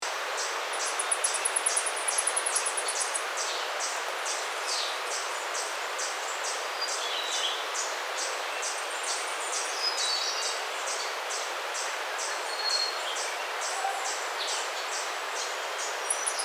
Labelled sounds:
Ruddy Treerunner (Margarornis rubiginosus)
- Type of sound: call/song?
- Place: Sendero Los Quetzales, Chiriqui Province, Panama
- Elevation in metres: 2400
- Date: 2009-03-22 08:30
- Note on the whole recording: I think these series of high pitched notes are the song, but I am not sure